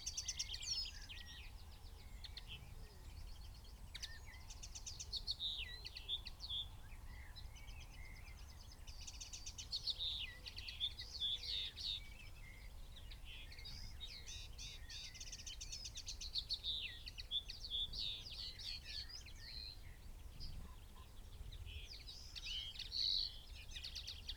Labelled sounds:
Song Thrush (Turdus philomelos)
- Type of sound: song